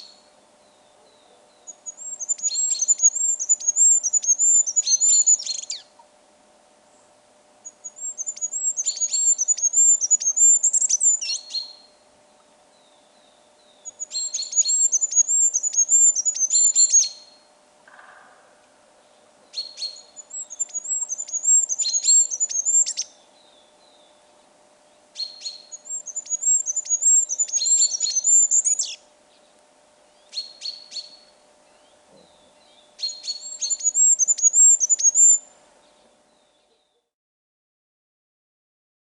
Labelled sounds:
Goldcrest (Regulus regulus)
- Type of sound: song